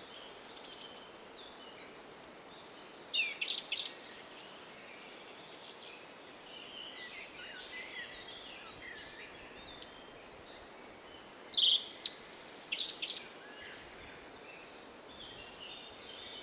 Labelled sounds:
Collared Flycatcher (Ficedula albicollis)
- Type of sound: song